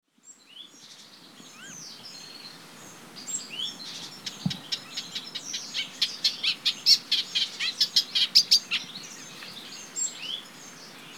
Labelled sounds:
Western Olivaceous Warbler (Iduna opaca)
- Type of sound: begging call, song
- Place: Sierra de Huelva (near Corteconcepción), Huelva, Andalusia, Spain
- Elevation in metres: 340
- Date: 1994-05-10 17:00